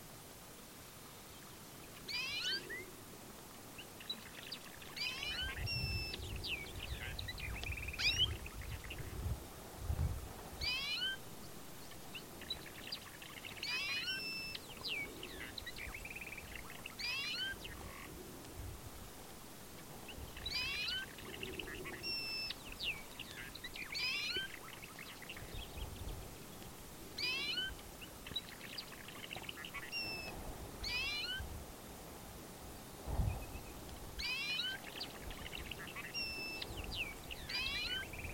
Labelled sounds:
Black-headed Canary (Serinus alario)
- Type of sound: song